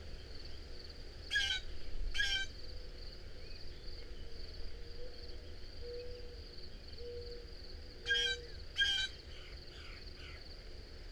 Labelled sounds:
Blue Jay (Cyanocitta cristata)
- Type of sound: call